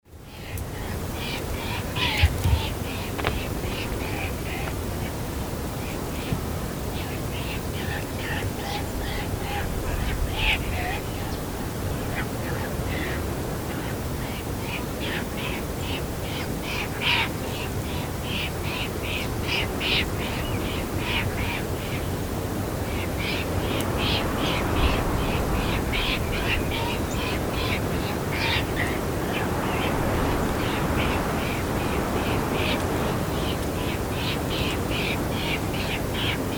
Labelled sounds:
Mountain Caracara (Phalcoboenus megalopterus)
- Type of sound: begging call
- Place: Chuquisaca: Cerro Bujete, Bolivia
- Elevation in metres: 2800
- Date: 2023-01-16 15:00
- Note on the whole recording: Fledged juvenile begging